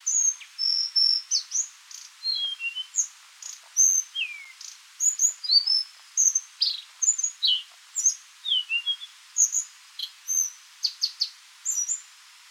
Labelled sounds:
Sunda Blue Flycatcher (Cyornis caerulatus)
- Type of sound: call, song
- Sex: male
- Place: SAFE project, Sabah, Borneo, Malaysia
- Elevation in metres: 172
- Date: 2019-08-03 07:53
- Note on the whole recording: Recording taken in (supposedly) primary lowland dipterocarp forest in riparian habitat - contradicting the statement that this species would "avoid riparian habitats" given in the field guide Birds of Borneo (Myers, 2016). The bird was seen in the lower storey of the forest. Same individual as heard in recording XC512880